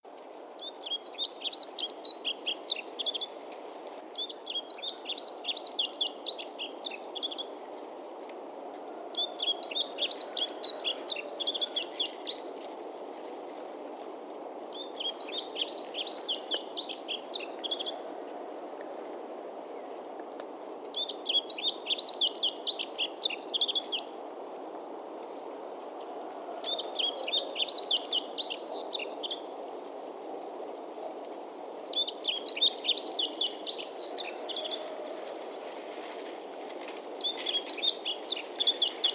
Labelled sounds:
Yellow-throated Bunting (Emberiza elegans)
- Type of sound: song
- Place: Chilgok-gun, Gyeongsangbuk-do, South Korea
- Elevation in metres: 360
- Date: 2017-04-03 08:30